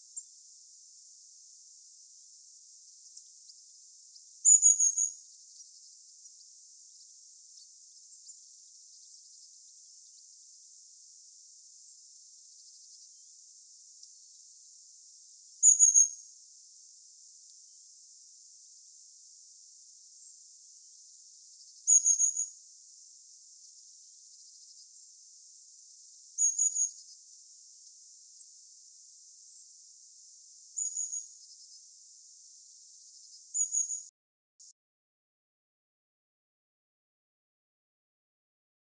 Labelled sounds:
Long-tailed Tit (Aegithalos caudatus)
- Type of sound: call